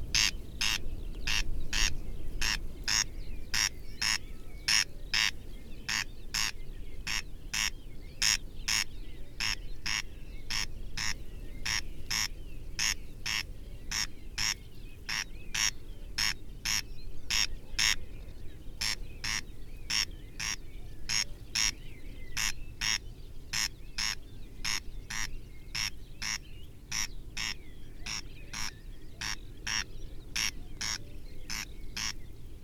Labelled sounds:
Corn Crake (Crex crex)
- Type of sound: song